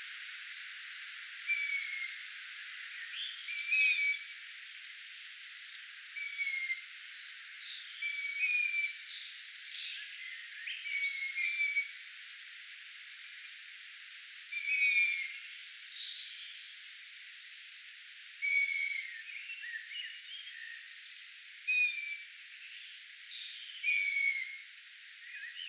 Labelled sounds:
Long-eared Owl (Asio otus)
- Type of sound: begging call